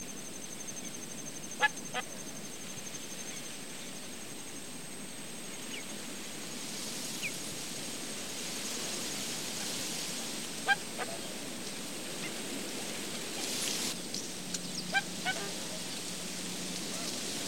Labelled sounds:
Coscoroba Swan (Coscoroba coscoroba)
- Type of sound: song
- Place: Laguna, Santa Catarina, Brazil
- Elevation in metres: 0
- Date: 2011-11-27 10:30